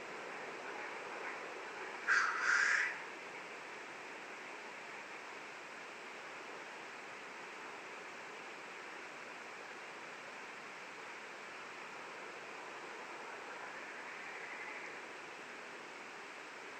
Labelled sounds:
Black Grouse (Lyrurus tetrix)
- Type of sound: song